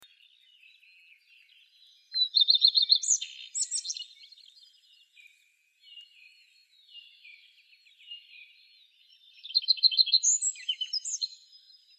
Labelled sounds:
Common Redstart (Phoenicurus phoenicurus)
- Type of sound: song
- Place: Wielkopolski National Park, Wielkopolskie Voivodeship, Poland
- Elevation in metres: 85
- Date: 2012-05-18 10:00